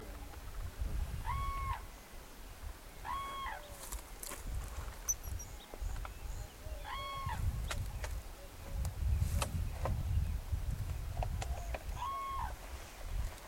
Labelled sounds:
Common Crane (Grus grus)
- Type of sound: call
- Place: Nava Talaw/Kharaghoda Tank. Surendranagar, Gujarat, India
- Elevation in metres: 10
- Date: 2019-02-05 18:19